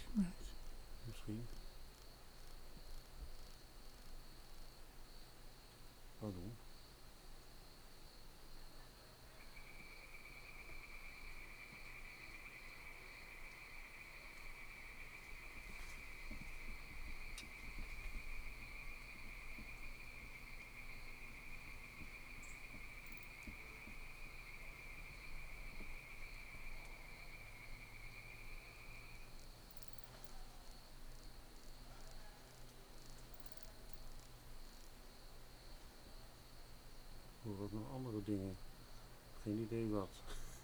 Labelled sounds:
Italian Ornate Bush-cricket (Metaplastes pulchripennis)
- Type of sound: calling song